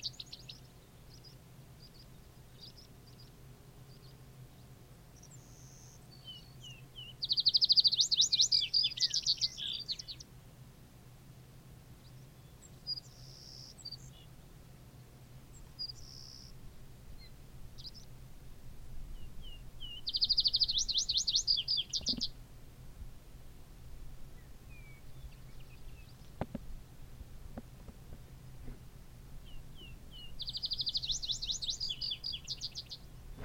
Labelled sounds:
Vesper Sparrow (Pooecetes gramineus)
- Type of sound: song